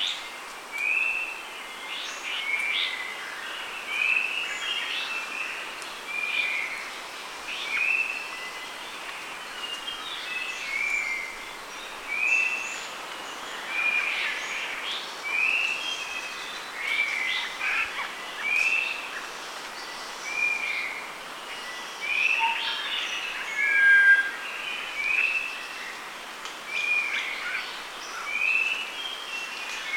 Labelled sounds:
Black-fronted Bushshrike (Chlorophoneus nigrifrons)
- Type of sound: song